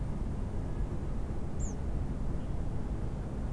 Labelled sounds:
Olive-backed Pipit (Anthus hodgsoni)
- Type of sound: nocturnal flight call
- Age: adult
- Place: Road 84, Gulshan (near Dhaka), Dhaka District, Dhaka Division, Bangladesh
- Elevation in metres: 10
- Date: 2023-10-19 03:00
- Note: Nocturnal flight call from top of 14 storey building in center of Dhaka. One of approx 1500 calls recorded in three nights